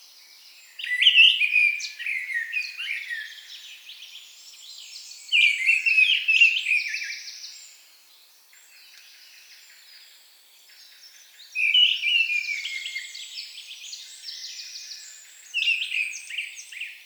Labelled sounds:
Mistle Thrush (Turdus viscivorus)
- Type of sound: song